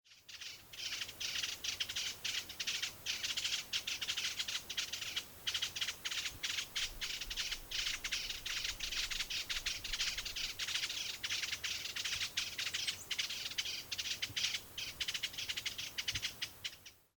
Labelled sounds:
Rufous Wren (Cinnycerthia unirufa)
- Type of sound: chatter
- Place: Bogota, Quebrada la Vieja, Colombia
- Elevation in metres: 2700
- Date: 2000-12-12 08:00